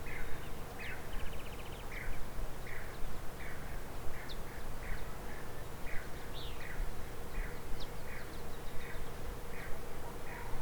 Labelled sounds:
Tawny-breasted Tinamou (Nothocercus julius)
- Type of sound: song